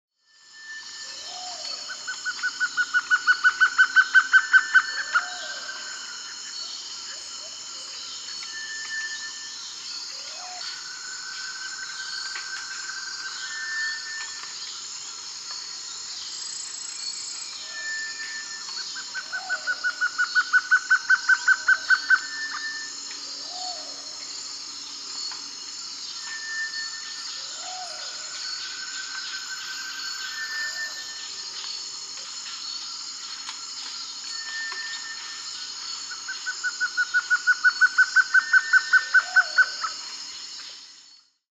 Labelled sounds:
Guianan Trogon (Trogon violaceus)
- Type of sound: song
- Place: Colakreek, Para, Suriname
- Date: 2014-03-22 07:00